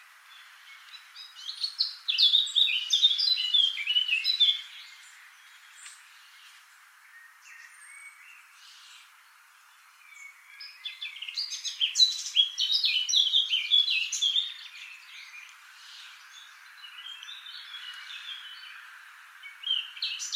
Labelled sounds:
Eurasian Blackcap (Sylvia atricapilla)
- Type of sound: song
- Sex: male
- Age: adult
- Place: Ieper Kemmelseweg (near Ieper), West-Vlaanderen, Vlaams Gewest, Belgium
- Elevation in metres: 30
- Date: 2021-07-10 10:00
- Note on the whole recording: Montage de 4 audio, séparés de leur vidéo, mais du même chanteur. Filtre Passe-haut : 1500 à 24 dB Écoutez les variations d'entames du chant : 01'10 et 2'09